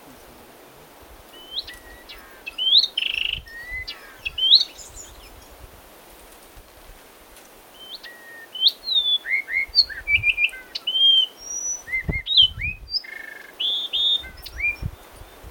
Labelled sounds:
Mountain Yellow Warbler (Iduna similis)
- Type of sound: song
- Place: Aberdare National Park, Kenya
- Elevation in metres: 2800
- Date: 2023-04-15 17:00